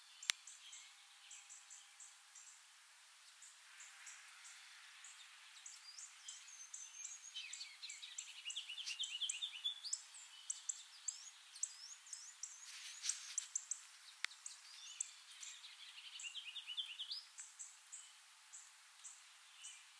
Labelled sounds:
Ruby-crowned Kinglet (Corthylio calendula)
- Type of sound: song
- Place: Dover, Kent County, Delaware, United States
- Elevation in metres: 10
- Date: 2016-04-19 12:00